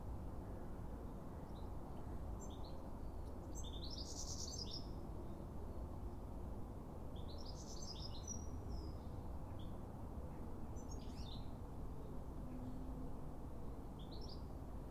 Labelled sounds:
European Goldfinch (Carduelis carduelis)
- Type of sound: call, song
- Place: Great Britain (near London), Greater London, England, United Kingdom
- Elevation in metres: 70
- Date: 2020-07-28 06:00